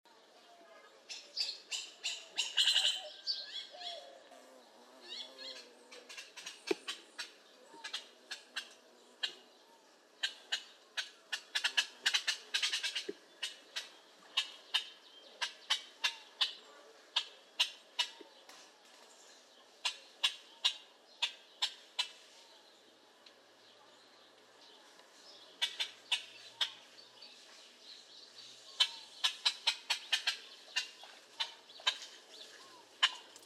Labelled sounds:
Great-tailed Grackle (Quiscalus mexicanus)
- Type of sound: call, song
- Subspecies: nelsoni
- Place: Alamos, Sonora, Mexico
- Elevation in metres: 300
- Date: 2018-07-21 13:05
- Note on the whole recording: family group, includes some begging by fledged juveniles after 2:34; mostly clucks; interval altered at 3:34, after which more male songs or elaborate calls, but mostly clucks and begging